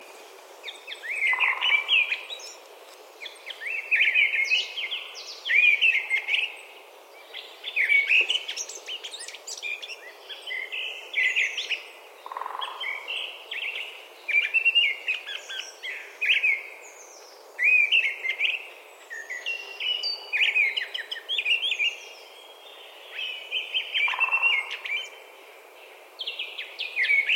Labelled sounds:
Mistle Thrush (Turdus viscivorus)
- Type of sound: song
- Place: Corcelles-Cormondrèche, Boudry, Canton of Neuchâtel, Switzerland
- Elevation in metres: 700
- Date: 2016-03-10 07:30